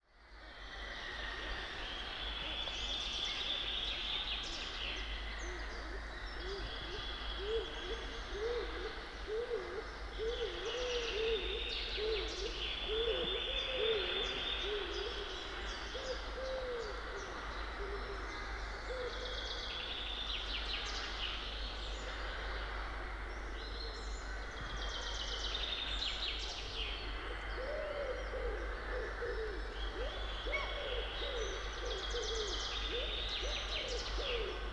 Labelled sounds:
Stock Dove (Columba oenas)
- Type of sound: song
- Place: Dyreborg Skov, Faaborg-Midtfyn Municipality, Region of Southern Denmark, Denmark
- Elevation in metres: 10
- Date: 2023-03-31 14:00